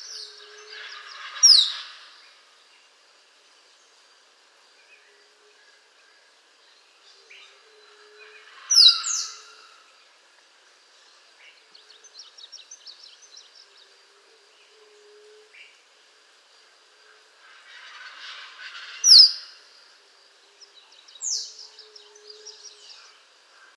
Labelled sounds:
Rose-throated Becard (Pachyramphus aglaiae)
- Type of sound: call